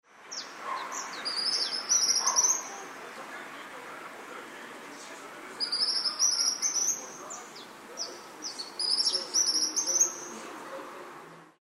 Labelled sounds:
Tropical Kingbird (Tyrannus melancholicus)
- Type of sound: call
- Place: Corredor Ecológico La Dulcera // Sector La Bombonera, Pereira, Risaralda, Colombia
- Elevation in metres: 1400
- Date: 2019-02-19 04:30